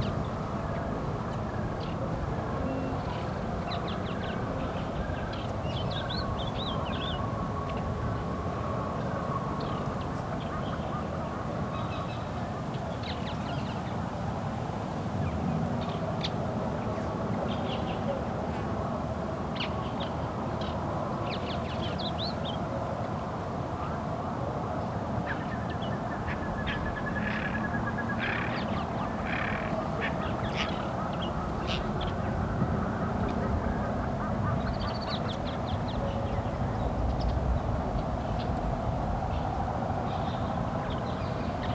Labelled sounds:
Northern Crombec (Sylvietta brachyura)
- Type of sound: call, song
- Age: adult
- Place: Mairi (near Maiduguri), Jere, Borno, Nigeria
- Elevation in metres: 320
- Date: 2022-02-21 10:00